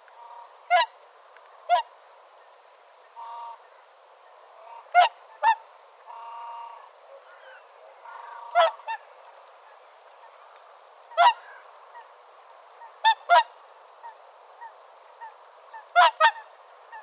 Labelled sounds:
Whooper Swan (Cygnus cygnus)
- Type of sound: call